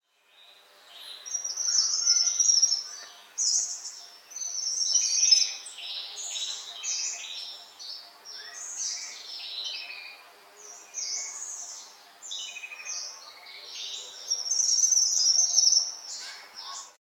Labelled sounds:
Pale-legged Leaf Warbler (Phylloscopus tenellipes)
- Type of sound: song, subsong
- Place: Phnom Penh, Lvea Em, Kandal Province, Cambodia
- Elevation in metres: 10
- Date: 2024-03-30 09:00